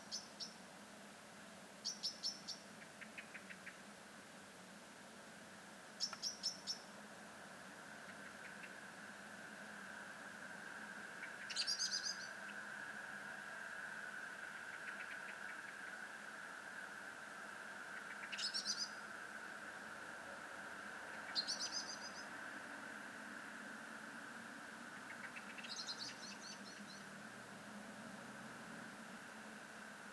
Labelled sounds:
Common Blackbird (Turdus merula)
- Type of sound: call